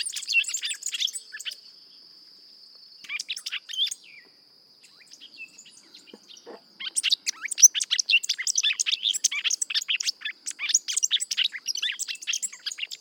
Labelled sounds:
Green-chinned Euphonia (Euphonia chalybea)
- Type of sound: song